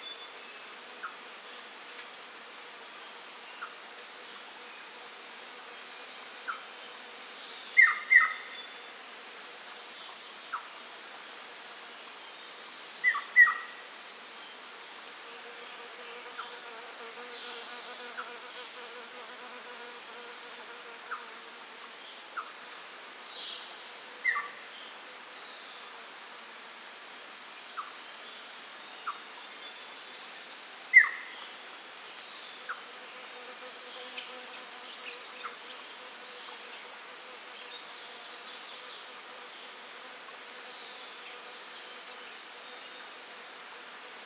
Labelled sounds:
Blue Mockingbird (Melanotis caerulescens)
- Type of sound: call